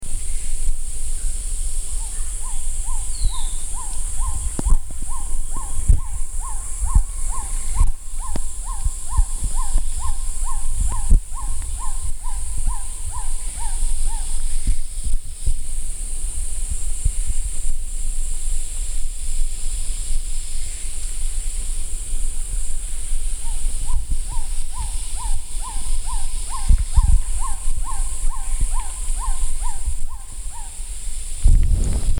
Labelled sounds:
Black-tailed Trogon (Trogon melanurus)
- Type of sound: song
- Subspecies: eumorphus
- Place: Yuturi Lodge, Orellana, Ecuador
- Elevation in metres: 200
- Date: 2003-12-03 15:00